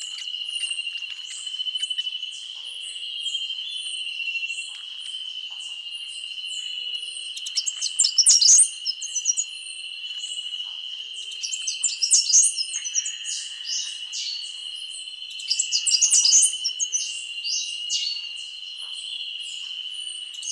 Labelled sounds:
White-lored Warbler (Myiothlypis conspicillata)
- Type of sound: song